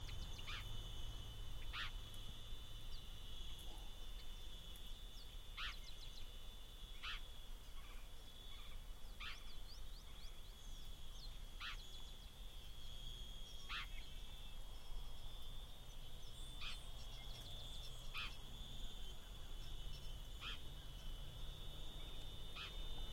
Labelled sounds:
White-throated Flycatcher (Empidonax albigularis)
- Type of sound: call
- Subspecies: albigularis
- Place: Laguna Cuitzeo, Michoacan, Mexico
- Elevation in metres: 1847
- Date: 2010-06-20